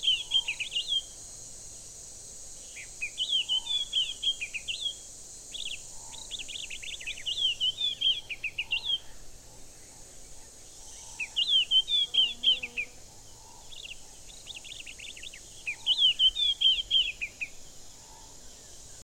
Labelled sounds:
White-browed Scrub Robin (Cercotrichas leucophrys)
- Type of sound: song